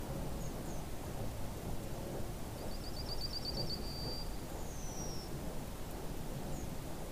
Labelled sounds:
Yellowhammer (Emberiza citrinella)
- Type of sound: call
- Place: Tønder, Tønder Municipality, Region of Southern Denmark, Denmark
- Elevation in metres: 0
- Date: 2022-08-06 05:06